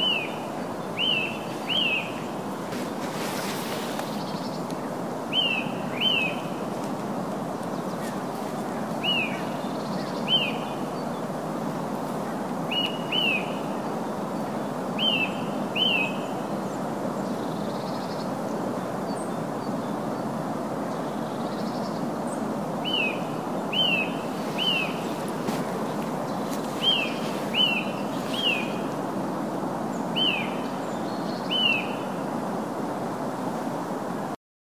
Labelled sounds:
Eurasian Nuthatch (Sitta europaea)
- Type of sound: song